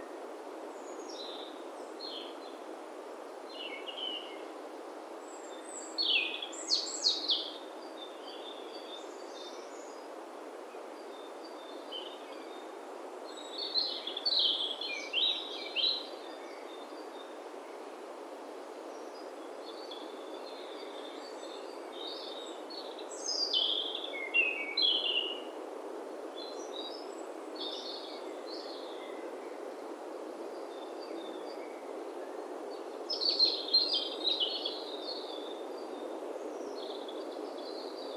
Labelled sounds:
European Robin (Erithacus rubecula)
- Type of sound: song